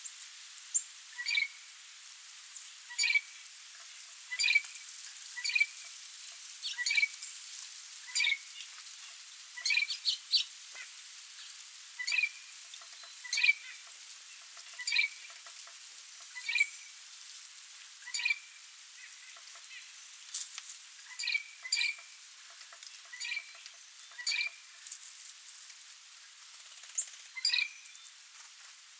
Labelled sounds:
Blue Jay (Cyanocitta cristata)
- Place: Hendrix Habitat - Fairview, Williamson County, Tennessee, United States
- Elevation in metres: 260
- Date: 2021-02-15 07:30